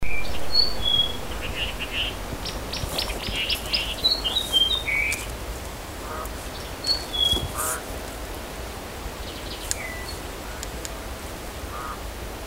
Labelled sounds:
Brown-throated Wattle-eye (Platysteira cyanea)
- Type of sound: song
- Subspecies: cyanea
- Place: Winneba Plains, Ghana
- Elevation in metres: 100
- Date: 2010-03-01
- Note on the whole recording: Two groups of birds both calling amongst themselves and some snapping bill or wing at the end